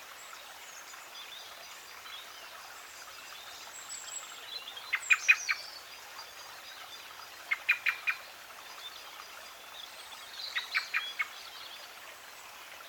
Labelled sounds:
Common Blackbird (Turdus merula)